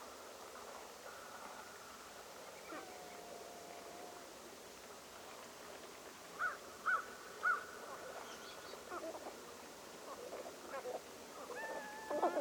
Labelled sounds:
Sharp-tailed Grouse (Tympanuchus phasianellus)
- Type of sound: call